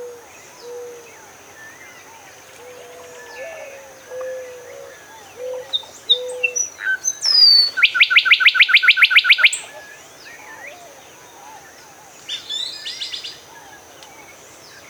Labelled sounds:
Banded Wren (Thryophilus pleurostictus)
- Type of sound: song